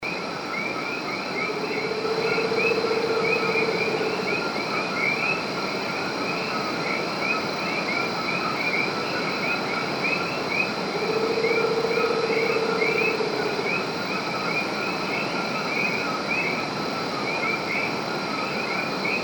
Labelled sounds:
Puerto Rican Owl (Gymnasio nudipes)
- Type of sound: song
- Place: Casa Cubuy, El Yunque NP, Puerto Rico
- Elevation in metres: 420
- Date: 2009-04-02 21:55